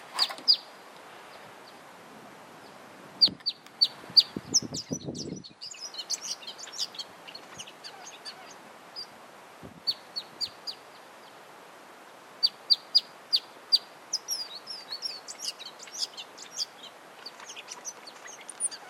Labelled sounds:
Malachite Sunbird (Nectarinia famosa)
- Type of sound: call, song
- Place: Grahamstown, Western District, Eastern Cape, South Africa
- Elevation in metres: 600
- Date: 2017-06-18 12:00
- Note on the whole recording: Several male Malachite Sunbirds seen and heard calling from a large group of Aloe Ferox, where they drink nectar in winter. The two-note tsip-tsip is a contact call and the quieter song is soft but high-pitched in the middle of this sound clip